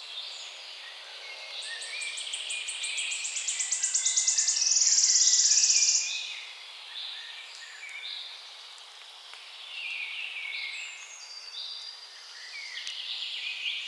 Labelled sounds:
Wood Warbler (Phylloscopus sibilatrix)
- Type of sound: song